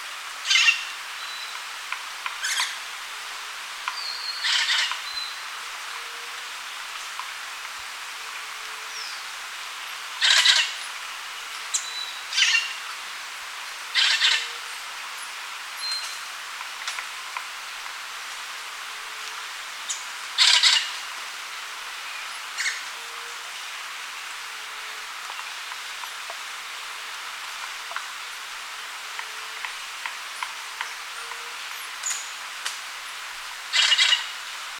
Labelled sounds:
San Blas Jay (Cyanocorax sanblasianus)
- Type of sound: call